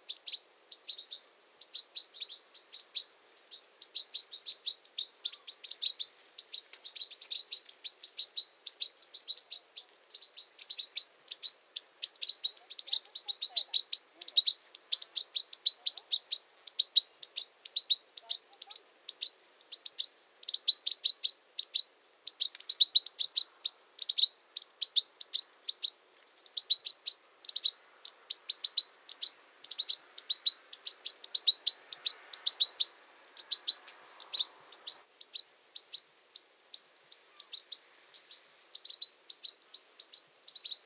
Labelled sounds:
European Goldfinch (Carduelis carduelis)